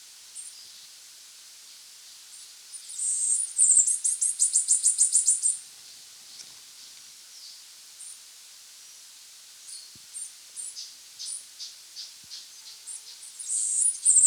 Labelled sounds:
Slate-colored Seedeater (Sporophila schistacea)